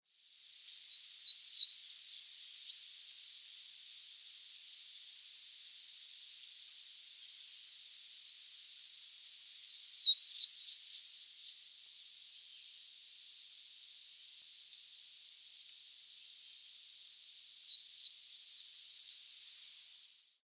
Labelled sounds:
Golden-crowned Warbler (Basileuterus culicivorus)
- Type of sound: song
- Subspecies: hypoleucus
- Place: Chapada dos Guimaraes, Mato Grosso, Brazil